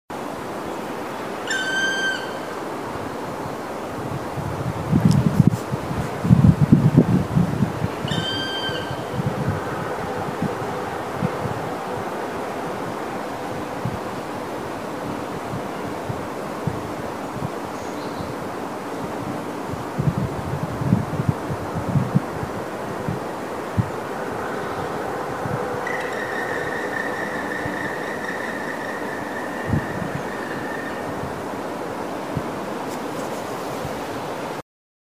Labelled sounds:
Black Woodpecker (Dryocopus martius)
- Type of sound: call, flight call
- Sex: male
- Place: Aeroport (near Moskva), Moskva, Мосцощ Област, Russian Federation
- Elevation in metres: 170
- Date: 2019-03-19 14:00